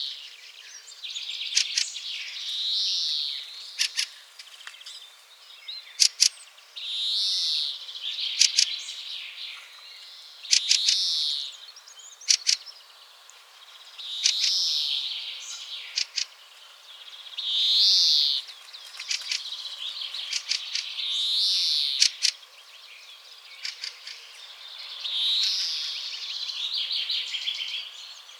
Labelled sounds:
Fieldfare (Turdus pilaris)